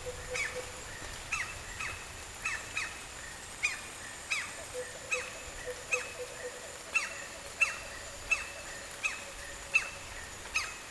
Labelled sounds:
White-bellied Woodpecker (Dryocopus javensis)
- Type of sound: call